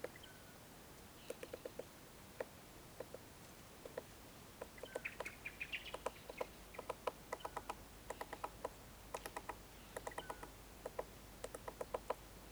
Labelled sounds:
Lesser Spotted Woodpecker (Dryobates minor)
- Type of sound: Pecking at a tree trunk
- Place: Campo Arañuelo (near Villarreal de San Carlos), Cáceres, Extremadura, Spain
- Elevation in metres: 300
- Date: 2023-02-25 10:00